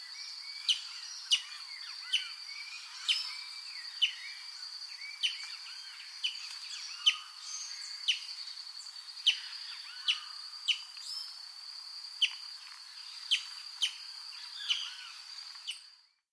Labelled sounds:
Brazilian Tanager (Ramphocelus bresilia)
- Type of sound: call
- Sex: female
- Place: Reserva Ecológica de Guapi Açu (REGUA), RJ, Brazil
- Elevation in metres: 30
- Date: 2015-09-12 09:30